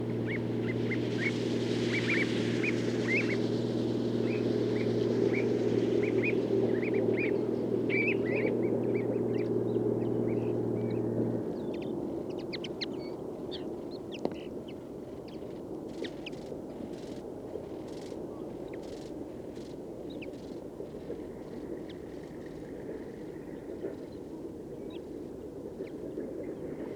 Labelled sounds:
Common Ringed Plover (Charadrius hiaticula)
- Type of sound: flight call
- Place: Saint-Quentin-en-Tourmont, Somme, Picardy, France
- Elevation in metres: 10
- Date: 2018-12-27 09:00